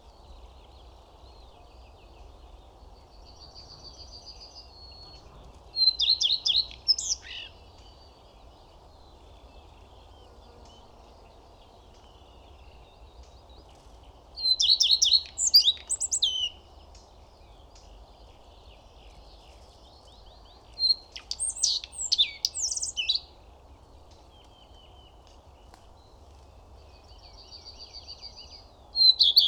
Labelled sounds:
Common Redstart (Phoenicurus phoenicurus)
- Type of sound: song